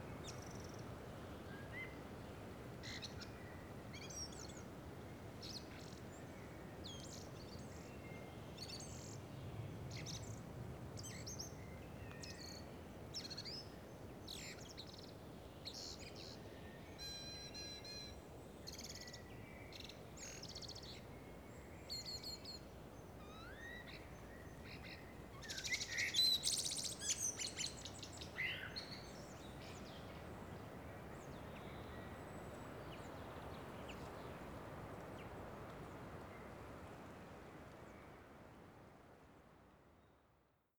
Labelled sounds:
Common Blackbird (Turdus merula)
- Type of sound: song